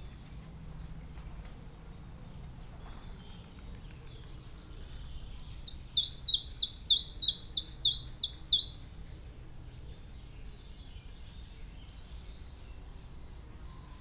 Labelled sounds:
Common Chiffchaff (Phylloscopus collybita)
- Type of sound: song